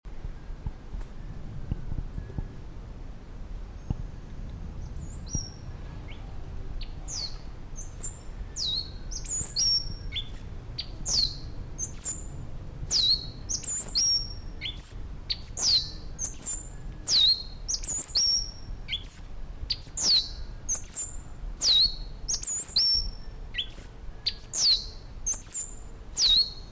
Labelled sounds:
Grey-browed Brushfinch (Arremon assimilis)
- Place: PNN Chicaque, vereda Fute, Colombia
- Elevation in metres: 2538
- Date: 2000-05-31